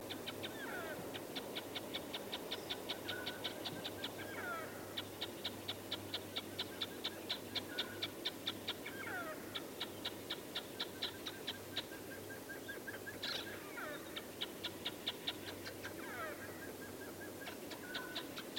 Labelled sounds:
Mountain Quail (Oreortyx pictus)
- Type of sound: call
- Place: Mile 0.75, Upper Big Tujunga Canyon Road, San Gabriel Mountains, Los Angeles County, California, United States
- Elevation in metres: 1100
- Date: 2014-03-15 07:50
- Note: Natural vocalizations by multiple mountain quail in an area of chaparral. This area burned in 2009. Equipment: Olympus LS-10S, Telinga 22 inch paraboloid, and a Sennheiser ME62 microphone. Modifications to the file: cropped